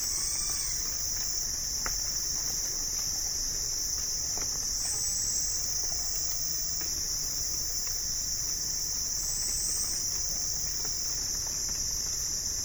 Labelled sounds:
Red-and-black Thrush (Geokichla mendeni)